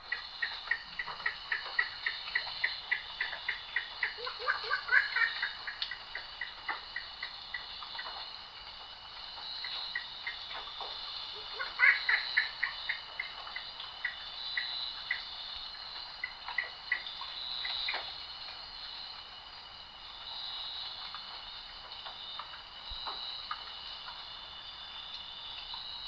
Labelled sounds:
Blue-throated Toucanet (Aulacorhynchus caeruleogularis)
- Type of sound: call
- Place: Monteverde, Puntarenas Province, Costa Rica
- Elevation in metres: 1400
- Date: 2018-10-21 19:00